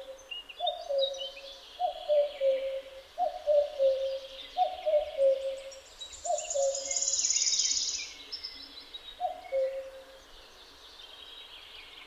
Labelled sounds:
Common Cuckoo (Cuculus canorus)
- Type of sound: song